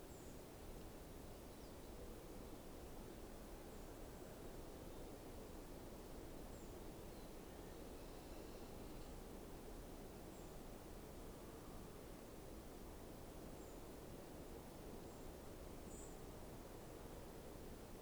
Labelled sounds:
Black Woodpecker (Dryocopus martius)